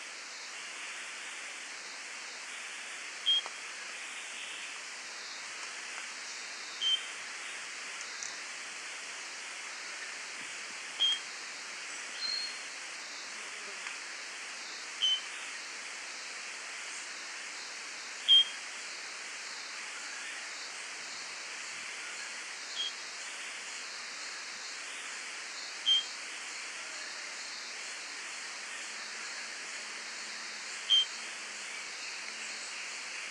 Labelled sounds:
Fiery-capped Manakin (Machaeropterus pyrocephalus)
- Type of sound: song